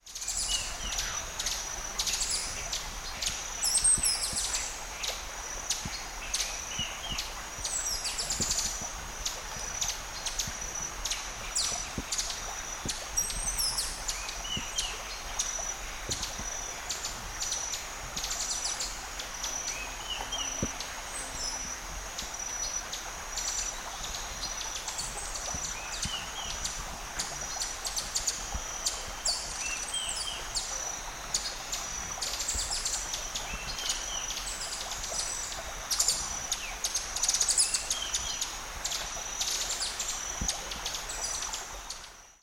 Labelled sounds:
Fiery Topaz (Topaza pyra)
- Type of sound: song
- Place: Napo: 'Gareno (Guaponi) Lodge', Ecuador
- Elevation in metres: 360
- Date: 2016-07-08 07:30
- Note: Male singing strongly in garden. Two birds present. One perching on top of low tree, a regular perch over several mornings